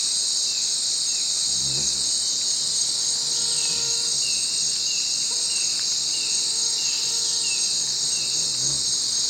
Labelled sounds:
Yellow-throated Antwren (Myrmotherula ambigua)
- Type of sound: call, song
- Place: PSF8, Colombia
- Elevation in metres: 160
- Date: 2019-08-11 08:33